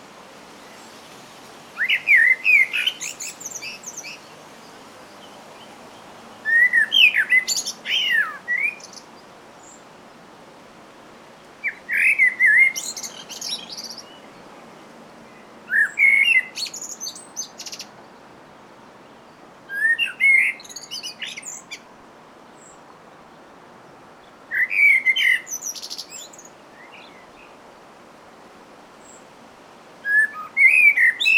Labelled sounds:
Common Blackbird (Turdus merula)
- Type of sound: song